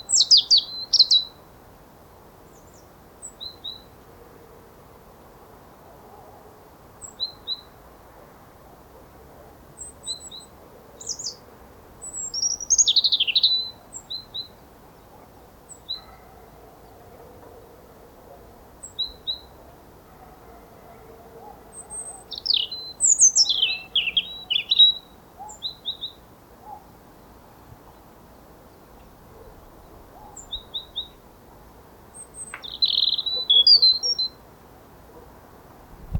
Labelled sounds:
European Robin (Erithacus rubecula)
- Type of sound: song